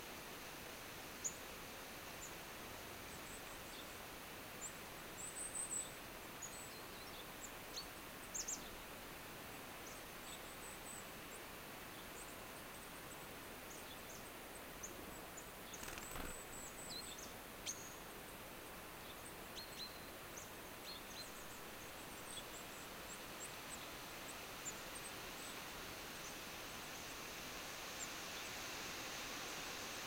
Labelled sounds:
Goldcrest (Regulus regulus)
- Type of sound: call
- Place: Dubrava, Brescki rajon, Brest Region, Belarus
- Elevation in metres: 160
- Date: 2021-09-29 08:07